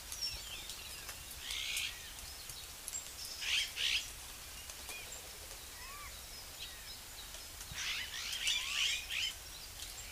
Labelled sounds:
Iberian Magpie (Cyanopica cooki)
- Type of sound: call